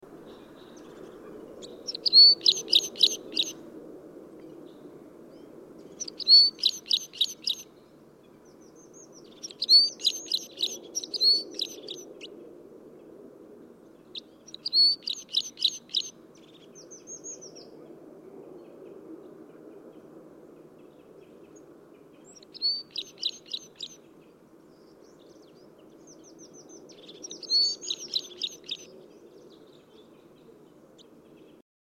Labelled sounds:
Red Crossbill (Loxia curvirostra)
- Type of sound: song
- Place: Chamrousse, Isère, Auvergne-Rhône-Alpes, France
- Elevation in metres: 1700
- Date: 2018-12-31 08:00